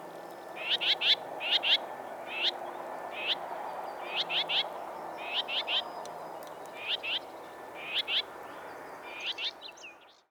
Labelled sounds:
Common Whitethroat (Curruca communis)
- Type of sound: call
- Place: Gmina Wyry (near Wyry), Powiat mikołowski, Śląskie, Poland
- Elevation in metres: 280
- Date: 2021-05-09 08:24